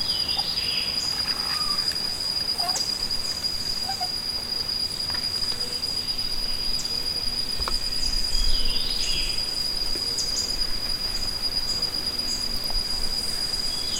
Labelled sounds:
Speckle-breasted Wren (Pheugopedius sclateri)